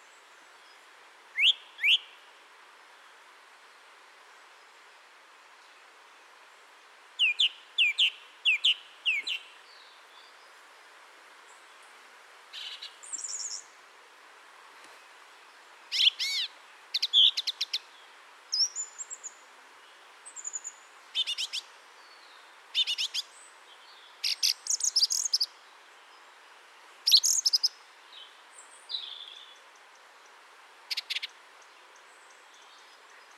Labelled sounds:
Song Thrush (Turdus philomelos)
- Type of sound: song